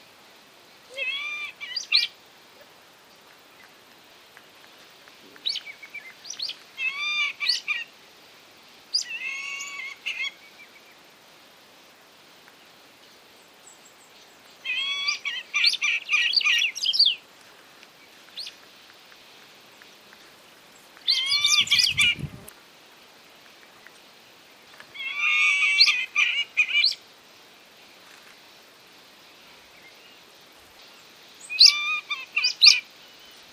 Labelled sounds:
White-tailed Hawk (Geranoaetus albicaudatus)
- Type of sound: song
- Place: Chapadão do Céu, Chapadão do Céu, Goiás, Brazil
- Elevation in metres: 850
- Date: 2019-11-15 8:08